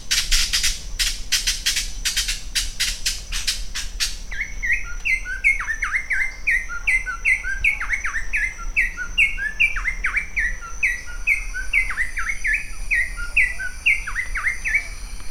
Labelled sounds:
Red-throated Ant Tanager (Habia fuscicauda)
- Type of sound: song